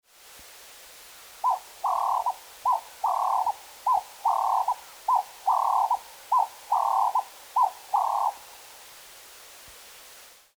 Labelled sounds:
Ring-necked Dove (Streptopelia capicola)
- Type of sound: song
- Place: Kasanka National Park, Zambia
- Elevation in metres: 1200
- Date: 2020-06-21